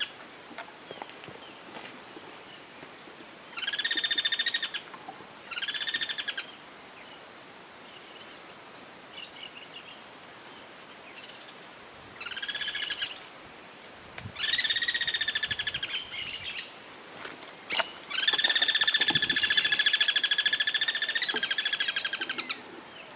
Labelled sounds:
Guira Cuckoo (Guira guira)
- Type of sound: song